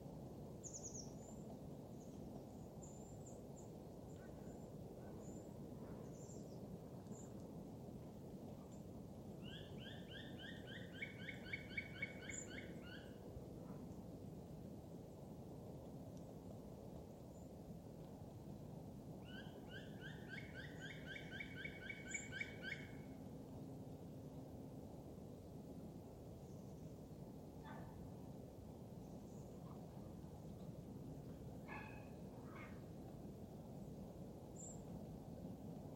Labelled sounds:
Black Woodpecker (Dryocopus martius)
- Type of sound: call